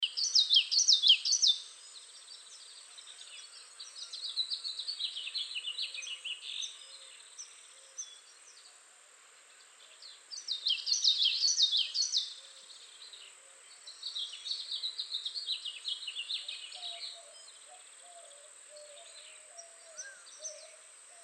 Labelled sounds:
Common Yellowthroat (Geothlypis trichas)
- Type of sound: song
- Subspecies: chryseola
- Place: San Bernardino National Wildlife Refuge, Cochise County, Arizona, United States
- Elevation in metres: 1100
- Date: 2015-04-30 09:38
- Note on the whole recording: Individual No 2 recorded on this date